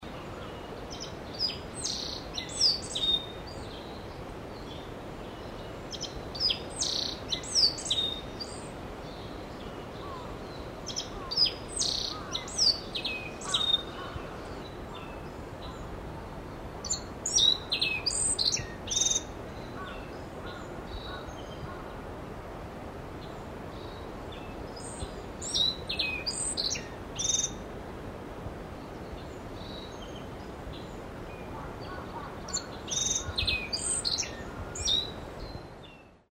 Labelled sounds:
Black-faced Bunting (Emberiza spodocephala)
- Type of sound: song
- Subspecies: personata
- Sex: male
- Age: adult
- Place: Yuzhno-Sakhalinsk, Gorod Yuzhno-Sakhalinsk, Sakhalin Oblast, Russian Federation
- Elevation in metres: 120
- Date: 2013-07-12 11:00